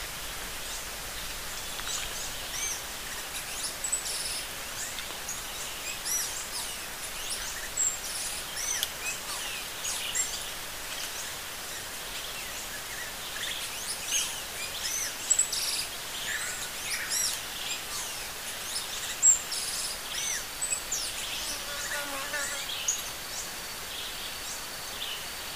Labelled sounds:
Black-throated Grosbeak (Saltator fuliginosus)
- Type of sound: song
- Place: Itaiópolis, Santa Catarina, Brazil
- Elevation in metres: 800
- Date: 2020-12-29 10:55